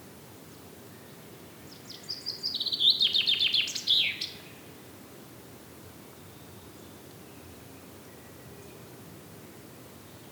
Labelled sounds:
Common Chaffinch (Fringilla coelebs)